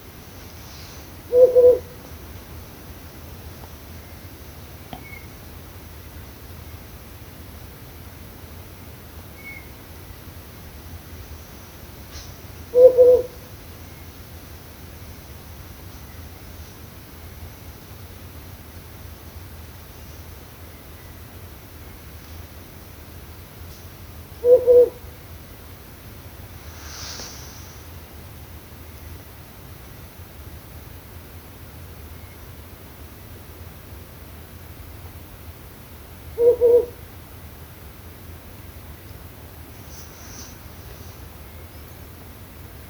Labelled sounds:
Himalayan Owl (Strix nivicolum)
- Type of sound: call
- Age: adult
- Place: Nam Cang, Sa Pa, Lao Cai, Vietnam
- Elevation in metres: 2500
- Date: 2023-03-25 20:53
- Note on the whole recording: 2 individuals swings around